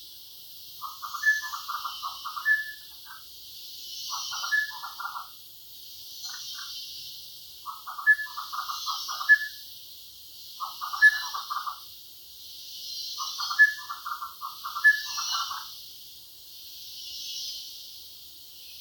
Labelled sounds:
Song Wren (Cyphorhinus phaeocephalus)